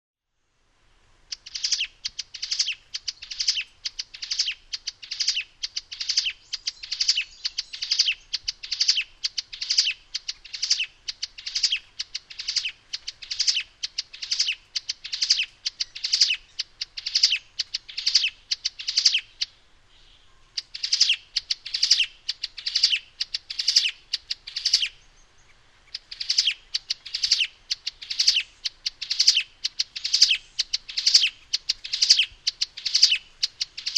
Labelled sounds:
Red-tailed Vanga (Calicalicus madagascariensis)
- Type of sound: call
- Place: Andasibe-Mantadia National Park, Toamasina, Madagascar
- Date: 2012-10-26 11:00